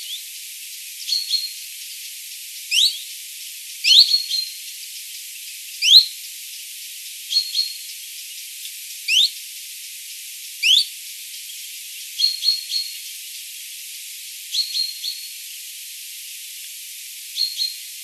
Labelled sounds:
Common Chaffinch (Fringilla coelebs)
- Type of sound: call